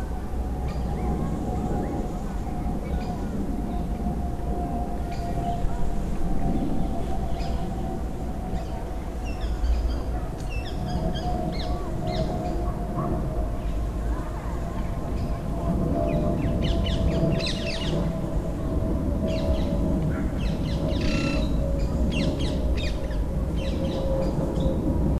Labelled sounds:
Rose-ringed Parakeet (Psittacula krameri)
- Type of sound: call